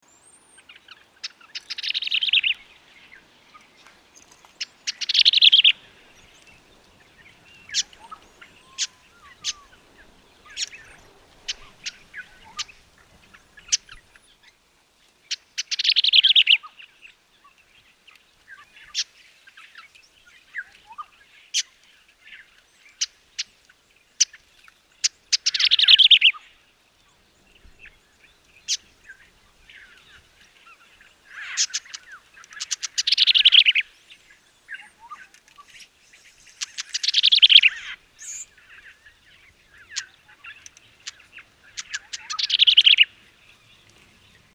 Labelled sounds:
Boran Cisticola (Cisticola bodessa)
- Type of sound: call, song
- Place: Yabello - Konso Road, 5 km west of Yabello, Ethiopia
- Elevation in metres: 1900
- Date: 2015-01-07 10:10
- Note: calls and song from the same bird as in XC268519, in response to playback